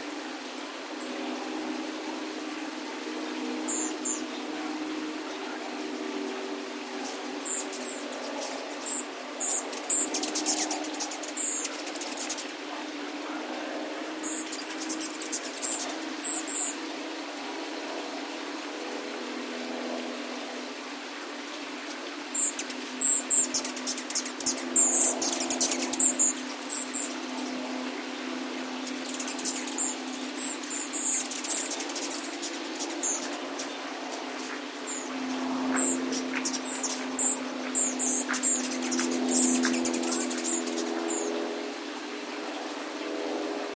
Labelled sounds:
Allen's Hummingbird (Selasphorus sasin)
- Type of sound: call